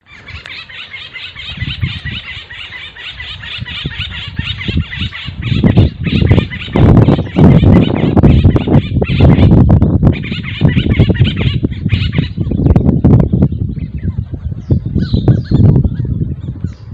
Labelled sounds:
Black-lored Babbler (Turdoides sharpei)
- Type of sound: call
- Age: adult
- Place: Bandas area, Naivasha, Kenya
- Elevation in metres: 1900
- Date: 2021-08-14 10:42
- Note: sound slightly uplified